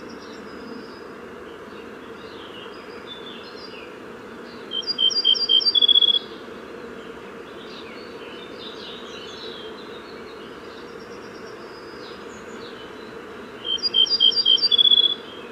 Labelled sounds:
Ortolan Bunting (Emberiza hortulana)
- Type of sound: song